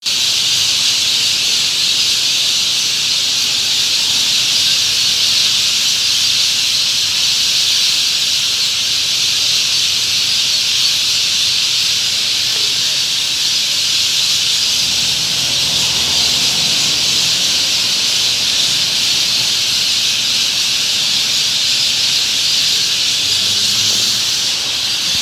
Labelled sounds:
Red-collared Lorikeet (Trichoglossus rubritorquis)
- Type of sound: call
- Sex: female, male
- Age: adult, juvenile
- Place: Darwin City, Darwin Municipality, Northern Territory, Australia
- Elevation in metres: 30
- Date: 2021-05-10 19:00
- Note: cacophany of thousands of individuals crowding into roost trees on sunset/dusk in middle of city